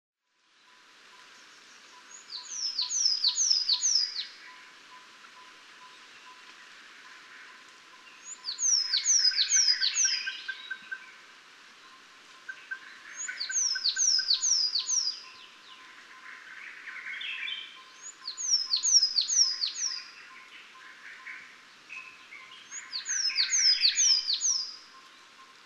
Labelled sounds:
Cabanis's Bunting (Emberiza cabanisi)
- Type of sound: song
- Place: Escarpment road, Northern Province, Zambia
- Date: 2016-09-15 08:00